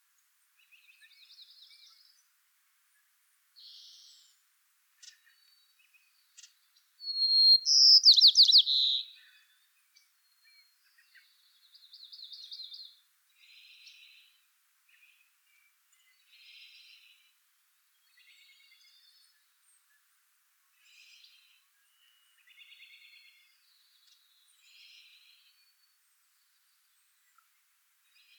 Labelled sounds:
White-crowned Sparrow (Zonotrichia leucophrys)
- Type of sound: song